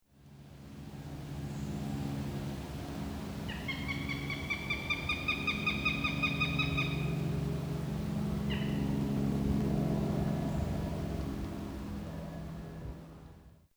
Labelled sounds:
Northern Goshawk (Accipiter gentilis)
- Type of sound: call
- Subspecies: gentilis
- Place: Naturpark Stromberg-Heuchelberg, Baden-Württemberg, Germany
- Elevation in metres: 280
- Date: 2015-10-11
- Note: Morning in deciduous forest